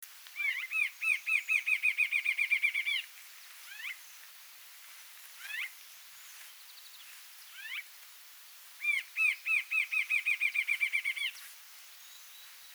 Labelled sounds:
Rufous-capped Antshrike (Thamnophilus ruficapillus)
- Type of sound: song
- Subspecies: cochabambae
- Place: Doctor Manuel Belgrano, Jujuy, Argentina
- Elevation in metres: 1900
- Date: 2017-09-25 10:00
- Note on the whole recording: Both male and female moving about 7 meters away in bushes. Male is calling with occasional short calls from female